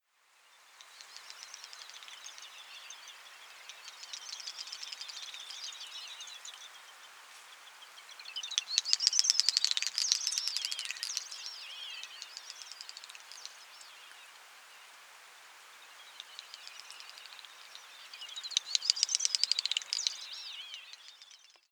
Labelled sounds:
Great Snipe (Gallinago media)
- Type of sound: song
- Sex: male
- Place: Levanger, Nord-Trøndelag, Norway
- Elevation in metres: 550
- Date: 2012-06-06 23:30